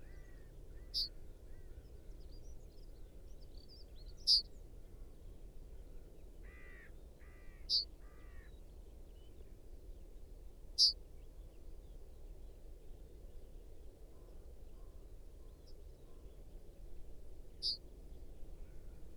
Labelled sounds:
Yellowhammer (Emberiza citrinella)
- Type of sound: call